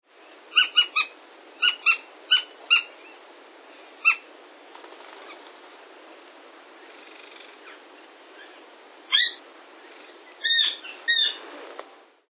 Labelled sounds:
Micronesian Megapode (Megapodius laperouse)
- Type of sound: call, song
- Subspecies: laperouse
- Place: Guguan, Micronesia
- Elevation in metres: 100